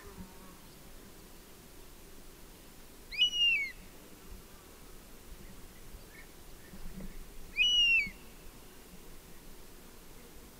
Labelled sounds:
European Honey Buzzard (Pernis apivorus)
- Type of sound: flight call